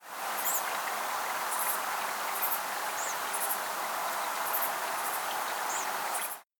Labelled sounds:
Hawfinch (Coccothraustes coccothraustes)
- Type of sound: flight call
- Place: Hägendorf, Olten, Solothurn, Switzerland
- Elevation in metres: 500
- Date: 2017-10-04 23:07